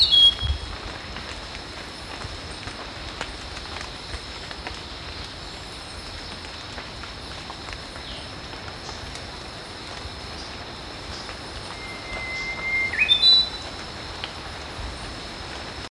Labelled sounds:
Shade Bush Warbler (Horornis parens)
- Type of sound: song